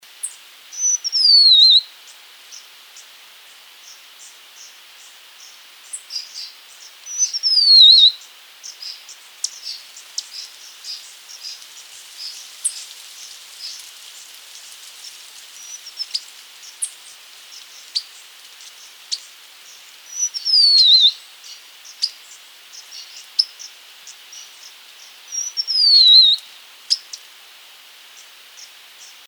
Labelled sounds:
Chestnut-bellied Mountain Tanager (Dubusia castaneoventris)
- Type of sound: song
- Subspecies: peruviana
- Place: Between Paucartambo & Ajacnacu, Cusco, Peru
- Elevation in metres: 3200
- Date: 2003-05-13 10:30